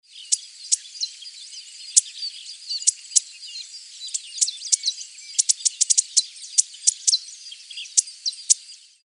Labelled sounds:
Cinereous Warbling Finch (Microspingus cinereus)
- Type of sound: song
- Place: Paraje Ecilda Paulier, San Jose, Uruguay
- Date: 2004-01-20